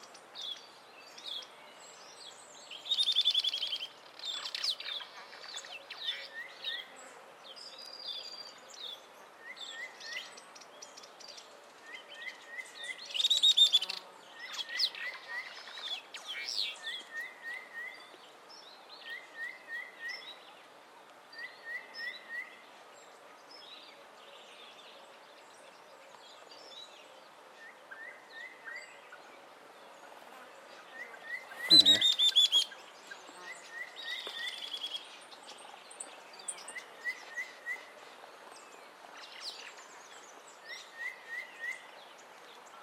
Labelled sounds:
Spectacled Weaver (Ploceus ocularis)
- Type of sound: call